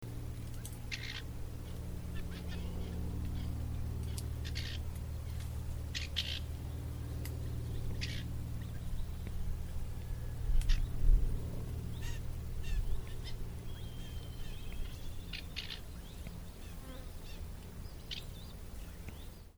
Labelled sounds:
Eurasian Reed Warbler (Acrocephalus scirpaceus)
- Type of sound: call
- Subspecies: scirpaceus
- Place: Marais de l'Etournel, Pougny, Ain, France
- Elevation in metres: 340
- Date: 2007-07-29
- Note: Adult with young